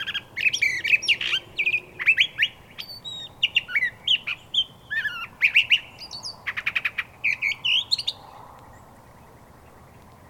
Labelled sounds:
Curve-billed Thrasher (Toxostoma curvirostre)
- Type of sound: song